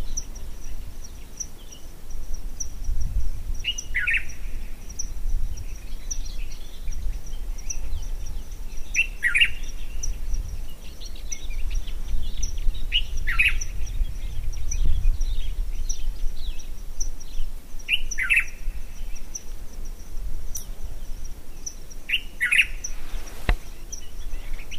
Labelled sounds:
White-spectacled Bulbul (Pycnonotus xanthopygos)
- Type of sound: song